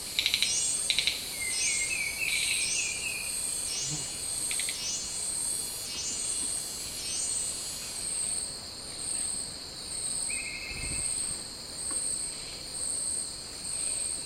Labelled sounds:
Lawrence's Thrush (Turdus lawrencii)